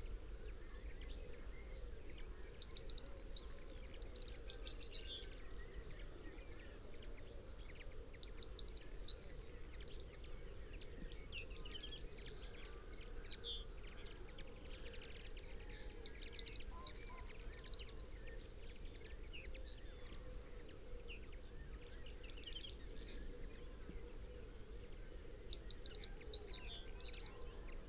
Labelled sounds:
Corn Bunting (Emberiza calandra)